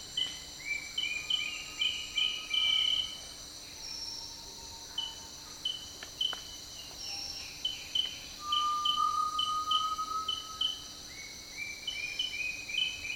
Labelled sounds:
Citron-bellied Attila (Attila citriniventris)